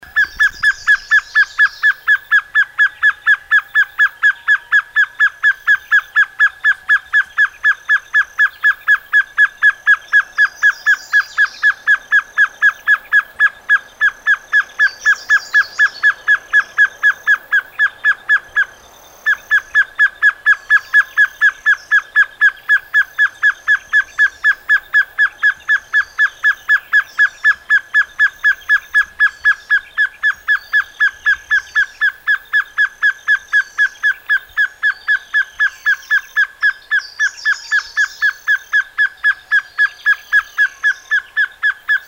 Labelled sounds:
Madagascar Flufftail (Sarothrura insularis)
- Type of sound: song
- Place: Ranomafana National Park, Fianarantsoa, Madagascar
- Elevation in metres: 1100
- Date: 2013-11-19 09:30